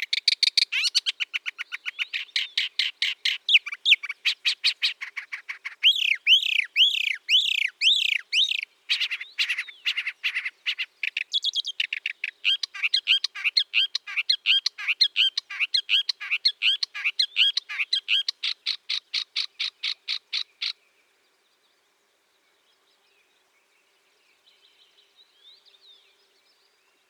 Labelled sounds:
Thick-billed Warbler (Arundinax aedon)
- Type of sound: song